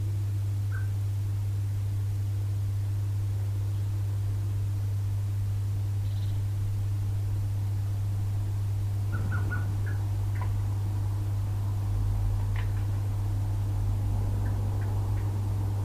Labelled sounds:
Common Blackbird (Turdus merula)
- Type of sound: alarm call
- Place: Roosendaal, Roosendaal, Noord-Brabant, Netherlands
- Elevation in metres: 10
- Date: 2020-08-16 08:34